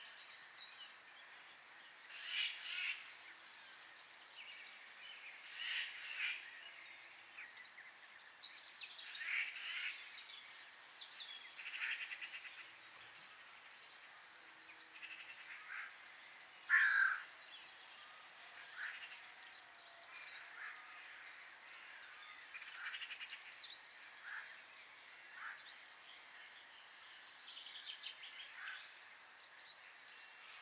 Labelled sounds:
Eurasian Magpie (Pica pica)
- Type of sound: alarm call